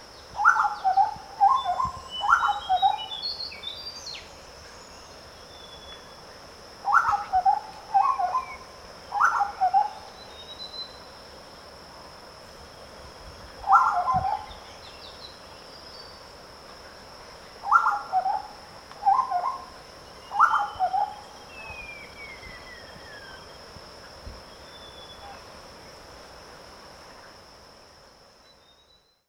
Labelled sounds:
Large Scimitar Babbler (Erythrogenys hypoleucos)
- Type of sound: song